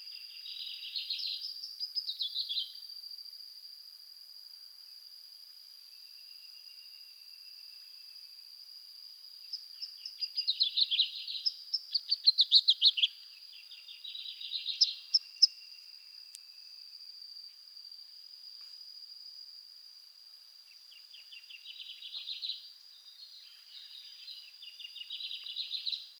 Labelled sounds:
Two-banded Warbler (Myiothlypis bivittata)